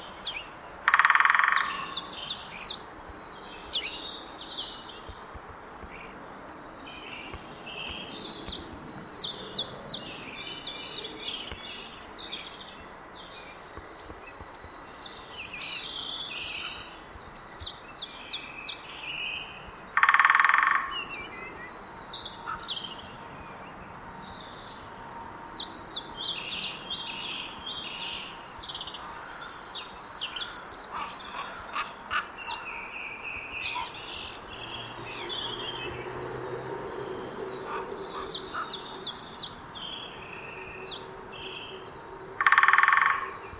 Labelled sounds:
Great Spotted Woodpecker (Dendrocopos major)
- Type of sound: drumming
- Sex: male
- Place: Laufen, Laufen, Basel-Landschaft, Switzerland
- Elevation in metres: 480
- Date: 2020-03-24 08:30